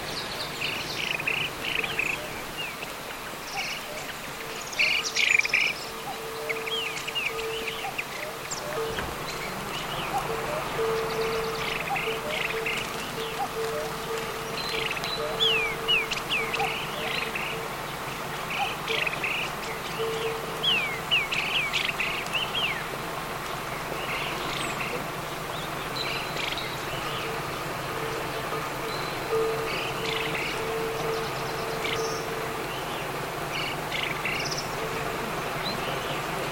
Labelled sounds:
Brown-cheeked Laughingthrush (Trochalopteron henrici)
- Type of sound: call
- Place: Lhasa, Xizang (Tibet), China
- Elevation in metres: 4600
- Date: 2014-07-14 08:00